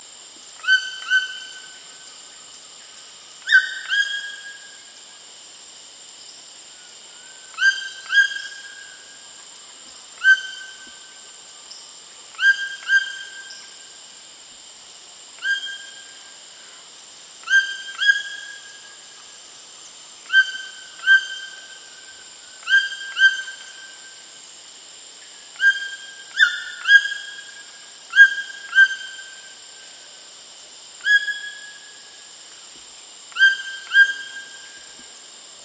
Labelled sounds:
White-throated Toucan (Ramphastos tucanus)
- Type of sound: song
- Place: 'piste Armontabo', piste de Saut Maripa, Saint-Georges, French Guiana
- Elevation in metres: 90
- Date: 2019-01-27 09:00